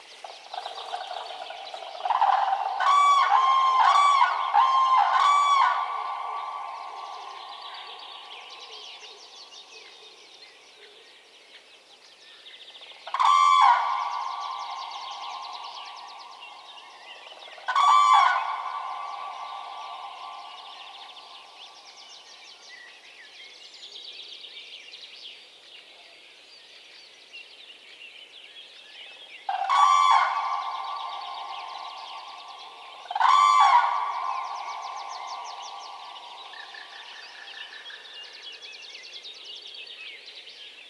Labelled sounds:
Common Crane (Grus grus)
- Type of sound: call, display
- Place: Stolowe Mts. National Park, kłodzki, Województwo dolnośląskie, Poland
- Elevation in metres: 700
- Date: 2019-06-04 05:40